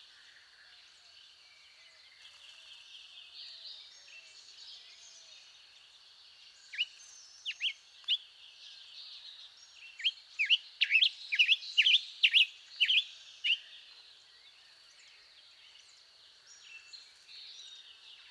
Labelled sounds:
Hepatic Tanager (Piranga hepatica)
- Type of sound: song